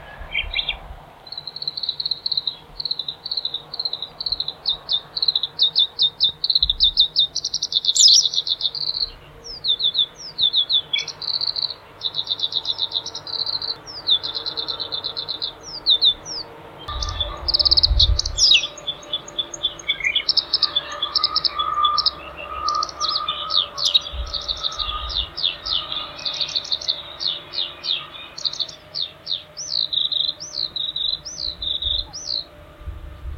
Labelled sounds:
White Wagtail (Motacilla alba)
- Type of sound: song, traffic
- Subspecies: lugens
- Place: Lake Furen (site 3) Hokkaido, Japan
- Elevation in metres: 20
- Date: 2019-06-07 05:50